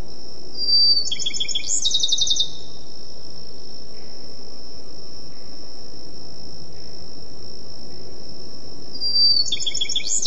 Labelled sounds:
Bachman's Sparrow (Peucaea aestivalis)
- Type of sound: song